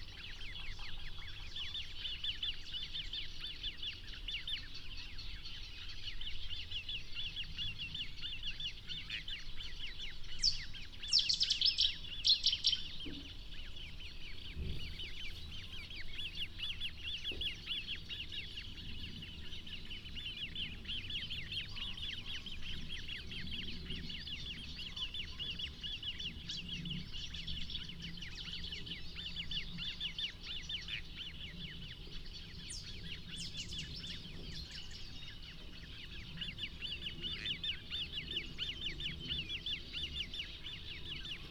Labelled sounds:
Great Crested Grebe (Podiceps cristatus)
- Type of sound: call